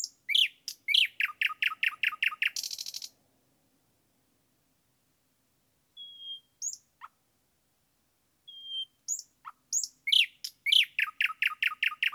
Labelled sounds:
Thrush Nightingale (Luscinia luscinia)
- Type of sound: song